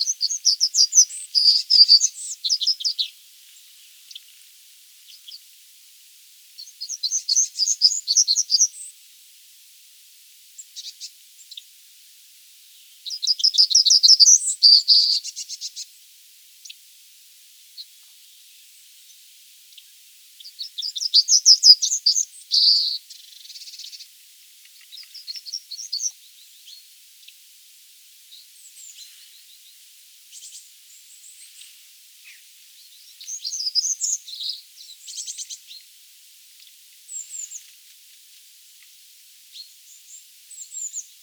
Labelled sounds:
Yellowhammer (Emberiza citrinella)